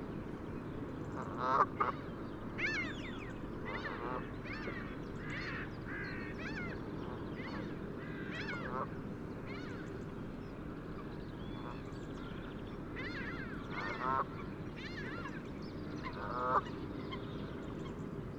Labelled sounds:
Canada Goose (Branta canadensis)